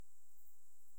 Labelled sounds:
Dark Bush-cricket (Pholidoptera griseoaptera)
- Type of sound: calling song
- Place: Vaals, Vijlen, Groenenweg, Netherlands
- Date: 2017-09-16 00:00